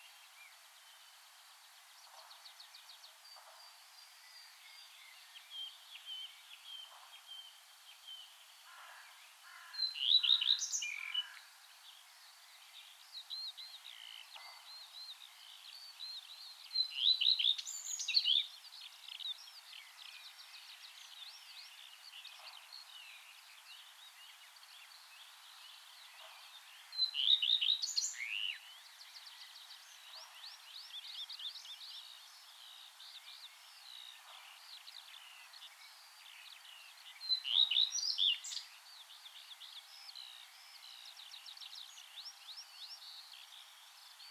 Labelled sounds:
Common Redstart (Phoenicurus phoenicurus)
- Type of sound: song